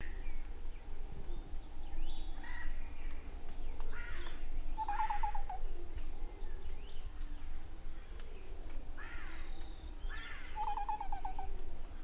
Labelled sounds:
Solitary Cacique (Cacicus solitarius)
- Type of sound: call, song
- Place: Barba Azul Nature Reserve, Beni, Bolivia
- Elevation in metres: 160
- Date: 2015-07-19 07:26
- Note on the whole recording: A presumed pair at forest edge (Isla Barba Azul NE end)